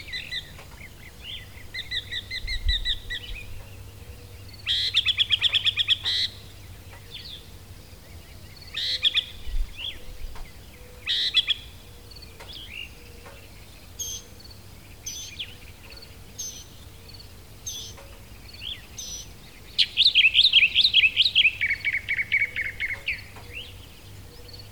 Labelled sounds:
Northern Mockingbird (Mimus polyglottos)
- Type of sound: song